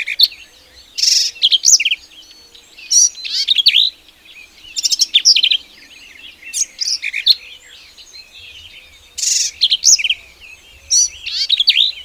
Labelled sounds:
Black-capped Vireo (Vireo atricapilla)
- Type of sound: song